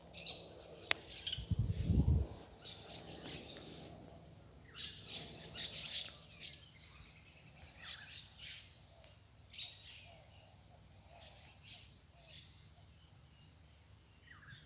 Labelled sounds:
Varied Lorikeet (Psitteuteles versicolor)
- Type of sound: call, flight call
- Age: adult
- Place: Pine Creek Wastewater Treatment Plant, Victoria Daly Region, Northern Territory, Australia
- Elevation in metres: 200
- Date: 2023-10-14 08:09
- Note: calls made from birds leaving tree they were feeding in and flying off